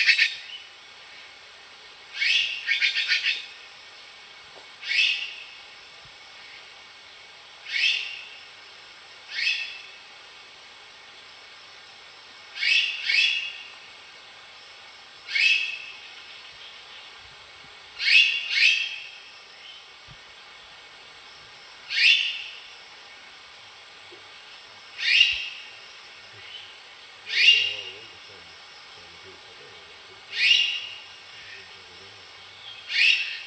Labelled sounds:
White-winged Magpie (Urocissa whiteheadi)
- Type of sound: song